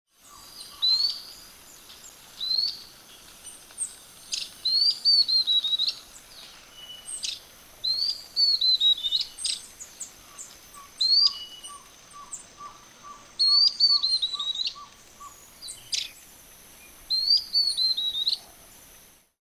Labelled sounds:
Brown-capped Tyrannulet (Ornithion brunneicapillus)
- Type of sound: call, song
- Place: La Union Road, 6.5 km NW of Alto Tambo, Esmeraldas, Ecuador
- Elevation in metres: 650
- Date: 2012-02-21 8:40